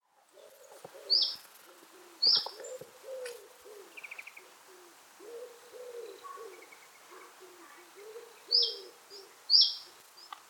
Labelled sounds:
Common Chiffchaff (Phylloscopus collybita)
- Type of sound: call
- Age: juvenile
- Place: Olten, Olten, Solothurn, Switzerland
- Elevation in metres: 500
- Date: 2017-07-23 16:40